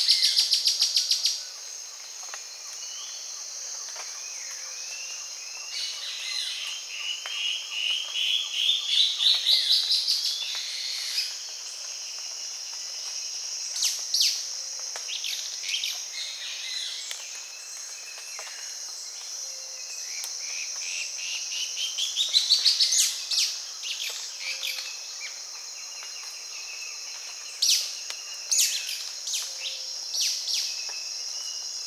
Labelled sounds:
Dusky-throated Antshrike (Thamnomanes ardesiacus)